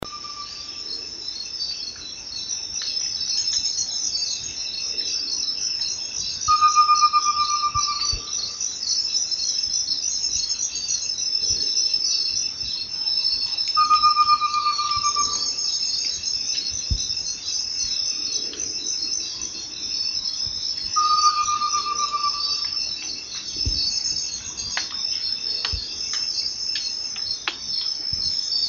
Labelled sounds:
Amazonian Pygmy Owl (Glaucidium hardyi)
- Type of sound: song
- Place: Acailandia, Maranhao state, Brazil
- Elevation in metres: 200
- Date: 2006-02-15 05:30